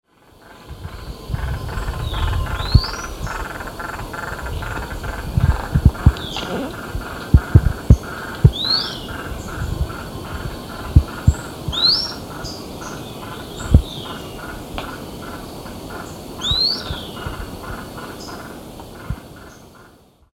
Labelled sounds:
Blue-rumped Manakin (Lepidothrix isidorei)
- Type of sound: call, calls
- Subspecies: isidorei
- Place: Morona-Santiago: w-slope Cord. de Cutucú, Ecuador
- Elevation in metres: 1490
- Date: 2002-08-19 08:00